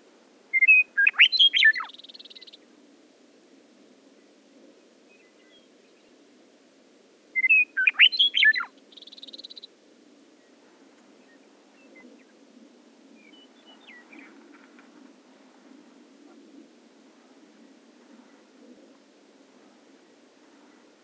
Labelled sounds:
Western Meadowlark (Sturnella neglecta)